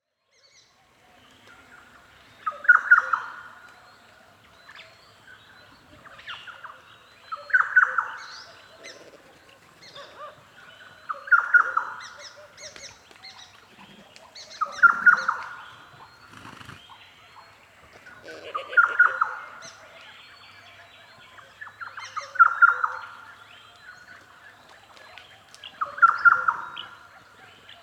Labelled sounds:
Green Oriole (Oriolus flavocinctus)
- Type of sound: song
- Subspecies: flavotinctus
- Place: Chong Swamp, Oyala-Thumutang NP, Queensland, Australia
- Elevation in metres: 70
- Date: 2018-08-31 09:00